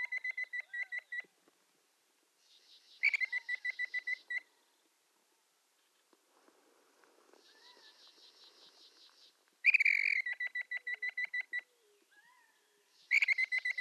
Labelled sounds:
Ash-throated Flycatcher (Myiarchus cinerascens)